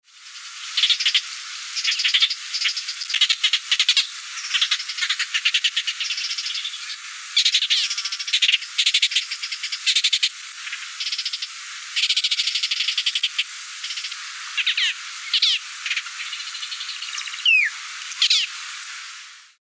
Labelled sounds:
Austral Blackbird (Curaeus curaeus)
- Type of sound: call, song
- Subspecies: curaeus
- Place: Huiliches Department, Neuquen, Argentina
- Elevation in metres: 950
- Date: 1999-02-04 08:00